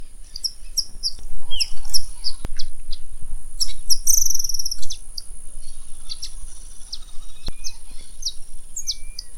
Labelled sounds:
White-throated Kingbird (Tyrannus albogularis)
- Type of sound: song
- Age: adult
- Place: Santa Rita do Novo Destino, Goiás, Chácara Jayrson, Brazil
- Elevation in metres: 500
- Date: 2021-01-02 9:02